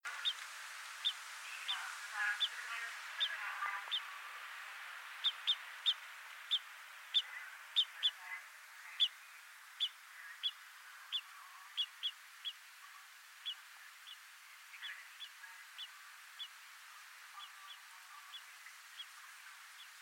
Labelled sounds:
Parrot Crossbill (Loxia pytyopsittacus)
- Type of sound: flight call
- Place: Gedser, Kroghage, Denmark
- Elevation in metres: 3
- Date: 2017-11-04 09:59
- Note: Call from bird on migration. Filtering option 'high pass' used in Audacity. In addition, a volume increase applied. Speakers from nearby ferry can be heard too